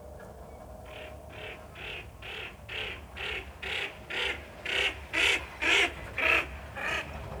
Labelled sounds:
Common Pochard (Aythya ferina)
- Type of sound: nocturnal flight call
- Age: adult
- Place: Ringsted, Ringsted Municipality, Region Zealand, Denmark
- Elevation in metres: 30
- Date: 2023-04-02 20:40